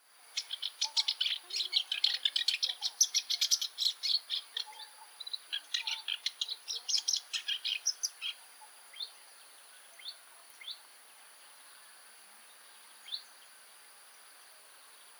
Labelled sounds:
Black-browed Reed Warbler (Acrocephalus bistrigiceps)
- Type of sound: subsong
- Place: Hat Kanxa, Vientiane Prefecture, Laos
- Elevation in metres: 170
- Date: 2020-04-12 06:30
- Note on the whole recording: Only seen briefly, singing low in a hedge while moving about